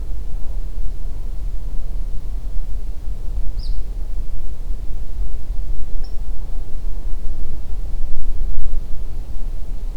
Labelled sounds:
Eurasian Coot (Fulica atra)
- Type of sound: nocturnal flight call
- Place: Minnertsga, Waadhoeke, Friesland, Netherlands
- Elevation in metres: 0
- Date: 2023-09-29 02:30